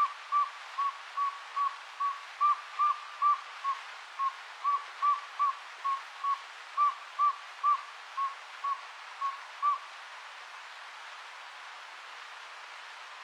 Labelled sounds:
Northern Saw-whet Owl (Aegolius acadicus)
- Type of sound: song